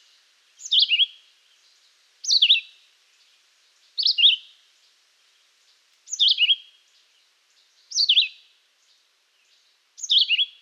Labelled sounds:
Philadelphia Vireo (Vireo philadelphicus)
- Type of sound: song